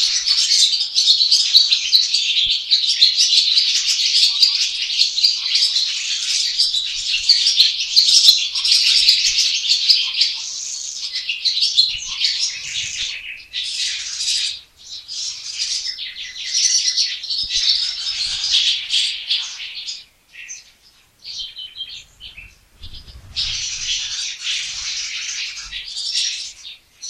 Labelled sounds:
Barn Swallow (Hirundo rustica)